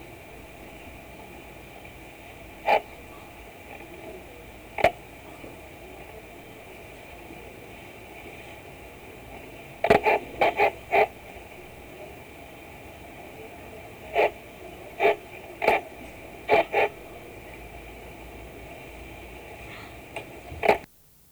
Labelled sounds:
Poecilimon martinae